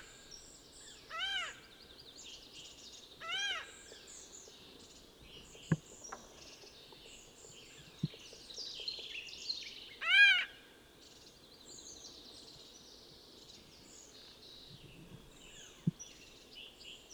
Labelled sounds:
Acorn Woodpecker (Melanerpes formicivorus)